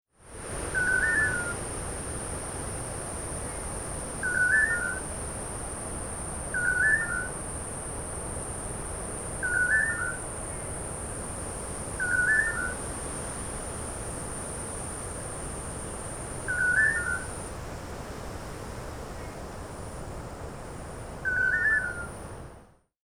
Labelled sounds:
Long-tailed Manakin (Chiroxiphia linearis)
- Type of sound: song
- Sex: female, male
- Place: Bagaces, Guanacaste, Costa Rica
- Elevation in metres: 1000
- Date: 2014-07-29 13:30
- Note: Gain 12db + Fade in/fade out + Resample to 44.1 + aiff to mp3 I just listen to these birds singing together and record them